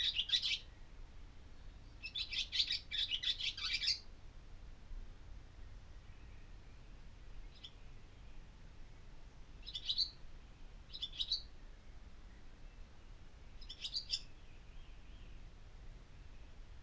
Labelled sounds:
Barn Swallow (Hirundo rustica)